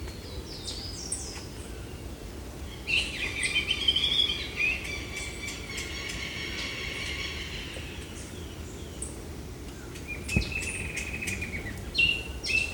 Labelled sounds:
Red-crowned Ant Tanager (Habia rubica)
- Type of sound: call